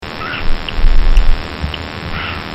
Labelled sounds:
Rufous-sided Crake (Laterallus melanophaius)
- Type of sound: alarm call, call
- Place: Buri, São Paulo State, Brazil
- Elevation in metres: 600
- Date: 2011-07-01 11:00